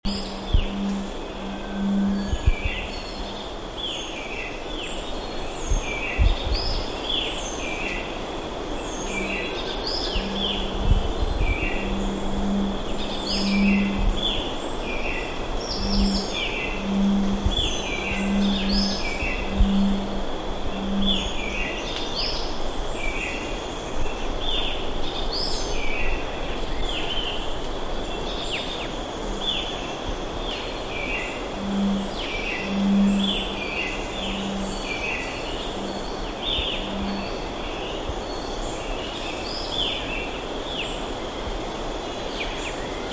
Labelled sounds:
Red-ruffed Fruitcrow (Pyroderus scutatus)